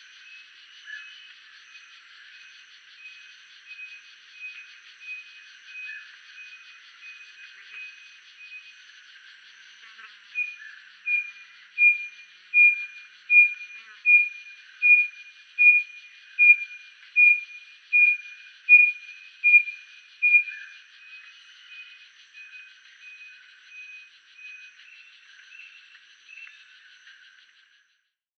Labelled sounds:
Stripe-breasted Wren (Cantorchilus thoracicus)
- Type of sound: call